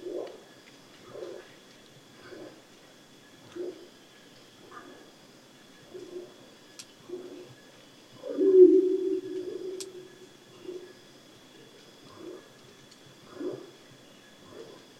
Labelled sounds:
Vermiculated Fishing Owl (Scotopelia bouvieri)
- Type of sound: song